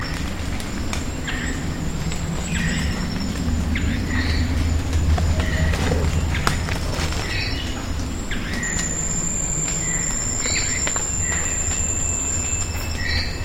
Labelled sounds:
Opal-crowned Manakin (Lepidothrix iris)
- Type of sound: song
- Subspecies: eucephala
- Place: Bacia 112, Santarem, Brazil
- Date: 2011-01-18